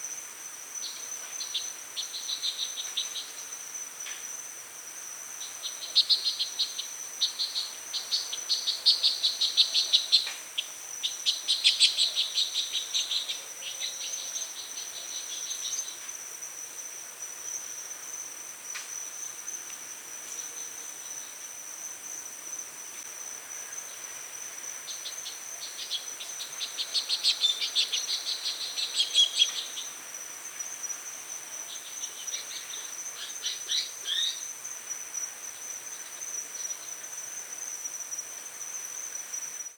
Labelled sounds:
Gould's Petrel (Pterodroma leucoptera)
- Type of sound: call
- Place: New South Wales, Australia
- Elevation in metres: 100
- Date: 2019-03-11 23:00
- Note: Birds flying over active breeding colony after dark. Many birds were observed prior to recording